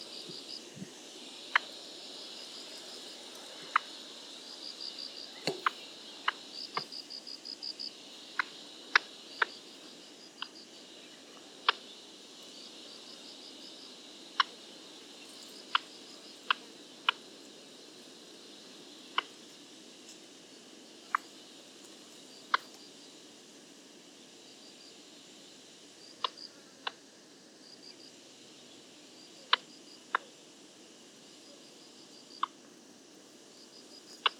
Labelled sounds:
White-breasted Waterhen (Amaurornis phoenicurus)
- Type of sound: call
- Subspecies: phoenicurus
- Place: Mai Po NR, Hong Kong, China
- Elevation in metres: 0
- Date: 2019-10-17 09:00
- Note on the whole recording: Vegetated wetland edge. Normalised, 8dB NR. This call appears to be uttered by foraging birds